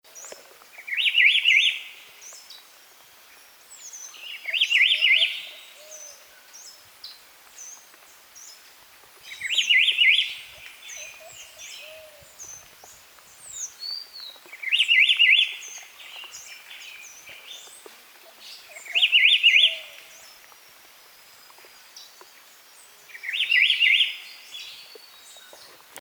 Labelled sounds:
Rufous-browed Peppershrike (Cyclarhis gujanensis)
- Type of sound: song
- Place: Macaé de Cima, Nova Friburgo, RJ, Brazil
- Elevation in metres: 950
- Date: 2017-11-09 17:30
- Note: Mature Atlantic rain forest about 30ft away